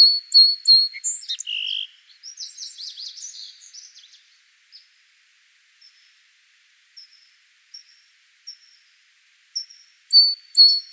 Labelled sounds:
Song Sparrow (Melospiza melodia)
- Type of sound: song